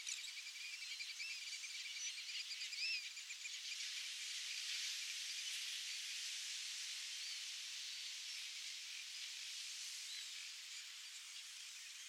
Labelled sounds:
American Oystercatcher (Haematopus palliatus)
- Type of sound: flight call